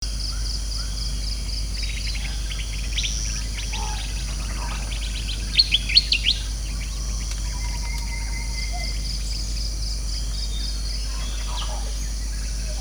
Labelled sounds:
Cream-vented Bulbul (Pycnonotus simplex)
- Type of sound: call
- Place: Banding Dam area, logging road, Perak, Malaysia
- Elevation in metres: 320
- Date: 2010-09-04 10:00